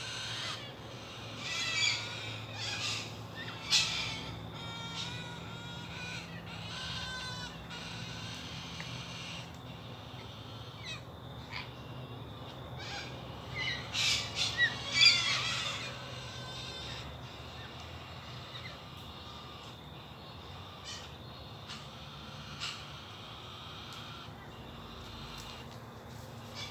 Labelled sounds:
Little Corella (Cacatua sanguinea)
- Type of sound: call